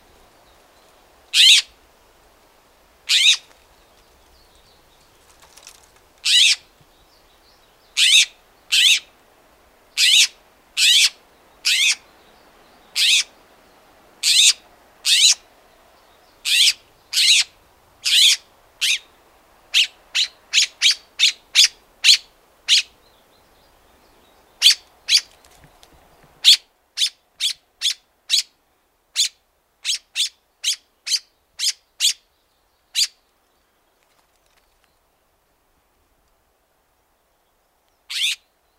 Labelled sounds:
Woodhouse's Scrub Jay (Aphelocoma woodhouseii)
- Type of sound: call